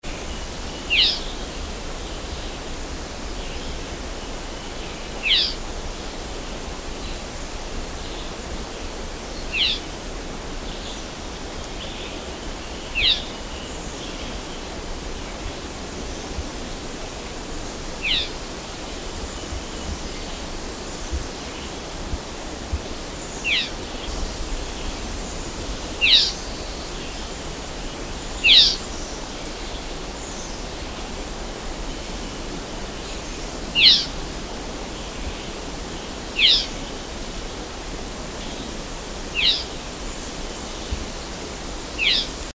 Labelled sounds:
Red-eyed Vireo (Vireo olivaceus)
- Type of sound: call
- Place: Big South Fork of Cumberland River overlook, Tennessee, United States
- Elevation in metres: 400
- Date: 2011-06-08